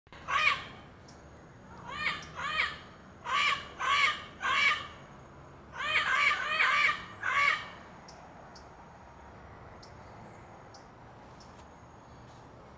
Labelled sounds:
Yellow-naped Amazon (Amazona auropalliata)
- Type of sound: song
- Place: Parque Bicentenario, El Salvador
- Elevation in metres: 850
- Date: 2013-12-11 16:00